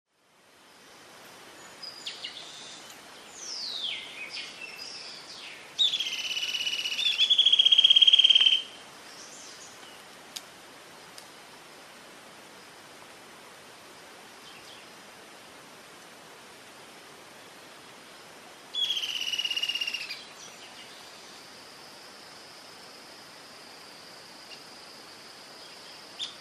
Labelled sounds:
Streak-headed Woodcreeper (Lepidocolaptes souleyetii)
- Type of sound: song
- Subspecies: souleyetii
- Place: Reserva Natural La Ceiba (Zapotillo - Loja) Chaquiro, Ecuador
- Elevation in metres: 240
- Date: 2015-04-21 08:30